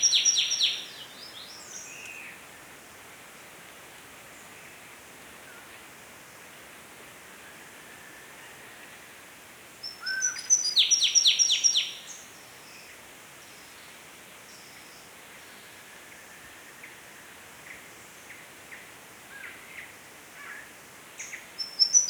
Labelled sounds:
Flavescent Warbler (Myiothlypis flaveola)
- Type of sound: song